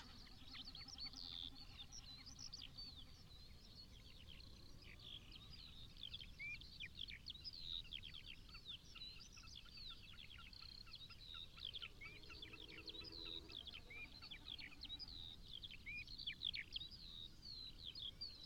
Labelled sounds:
Common Snipe (Gallinago gallinago)